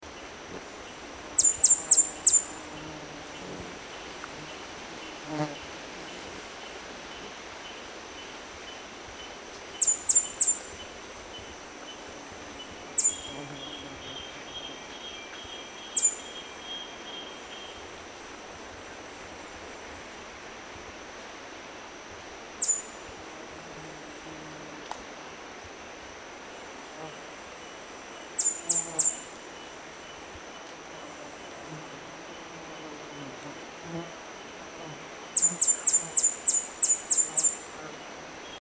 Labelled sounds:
Rufous-throated Sapphire (Hylocharis sapphirina)
- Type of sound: call
- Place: Caracaraí, Roraima, Brazil
- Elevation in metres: 50
- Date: 2018-11-08 07:00